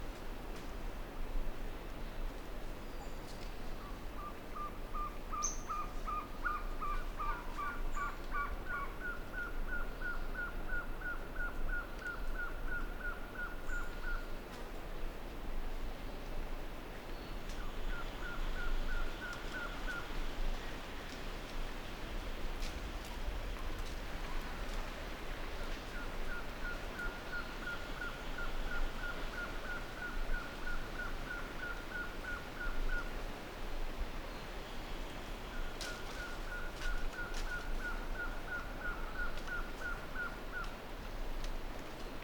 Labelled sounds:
Gartered Trogon (Trogon caligatus)
- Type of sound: call